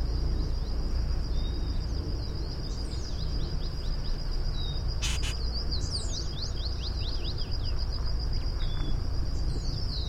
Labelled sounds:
Boucard's Wren (Campylorhynchus jocosus)
- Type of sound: call